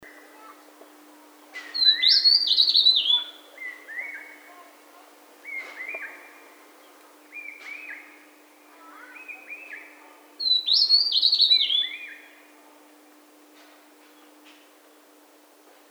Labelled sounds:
Chinese Cupwing (Pnoepyga mutica)
- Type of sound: song
- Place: Emeishan, temple trail at 2400m, Sichuan, China
- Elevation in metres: 2400
- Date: 2014-05-27 17:25
- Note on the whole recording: Same bird as XC183779